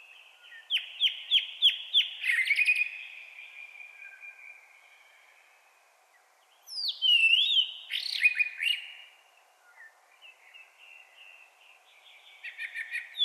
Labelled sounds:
Chinese Blackbird (Turdus mandarinus)